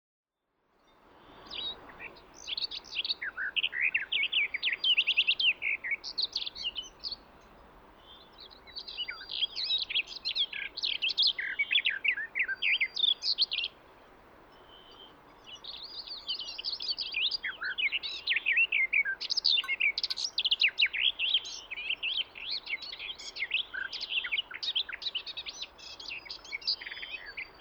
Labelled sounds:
Garden Warbler (Sylvia borin)
- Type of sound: song
- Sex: male
- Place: Tynset, Hedmark, Norway
- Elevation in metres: 950
- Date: 2014-06-15 15:00
- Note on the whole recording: This Garden Warbler was singing at the edge of tree level, which is about 1000 meter above sea level in this part of Norway